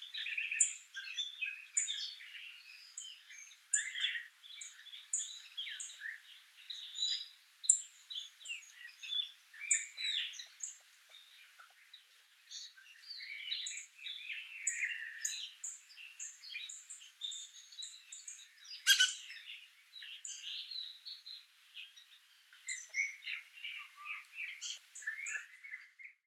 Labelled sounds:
Yellow-throated Bunting (Emberiza elegans)
- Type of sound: call